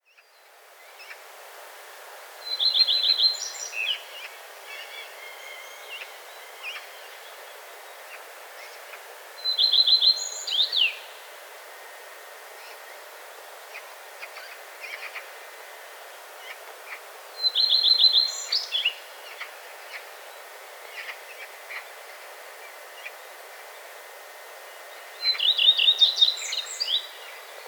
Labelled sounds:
Common Redstart (Phoenicurus phoenicurus)
- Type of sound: song
- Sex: male
- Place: Tiuruniemi, Lappeenranta, South Karelia, Finland
- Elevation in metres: 90
- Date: 2017-06-10 06:15